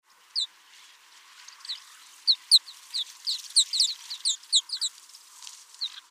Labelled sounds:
Lapland Longspur (Calcarius lapponicus)
- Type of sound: flight call
- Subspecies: lapponicus
- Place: Gmina Dąbrówka (near Dąbrówka), wołomiński, mazowieckie, Poland
- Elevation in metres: 90
- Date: 2017-02-02 15:00
- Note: Wintering flock of nine birds PS. Recording was possible because kindness Mrs Ewa Szczepankiewicz